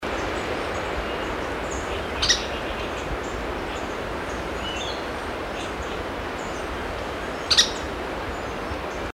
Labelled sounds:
Striped Treehunter (Thripadectes holostictus)
- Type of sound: call
- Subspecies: holostictus
- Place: Zamora-Chinchipe: Reserva Tapichalaca, near Q. Cristopher Parson, Ecuador
- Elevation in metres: 2000
- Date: 2004-02-09 07:50